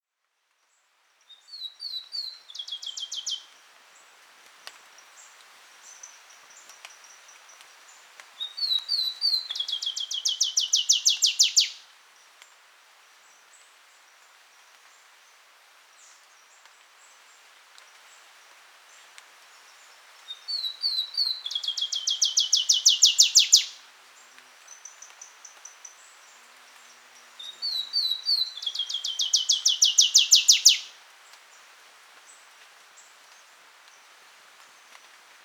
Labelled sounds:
Buff-rumped Warbler (Myiothlypis fulvicauda)
- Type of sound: song
- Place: Reserva Natural río Ñambí, Vereda el Barro, Altaquer, Barbacoas, Nariño., Colombia
- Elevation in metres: 1300
- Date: 2014-01-24 11:00
- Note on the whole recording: The same individual of the NAMBI _1391 track. Distance: 5 m to mic. ID accurancy: 100%. Habitat: Understory of low montane rain forest. Code: NAMBI _1393. TASCAM DR 100 MKII with Sennheiser ME 66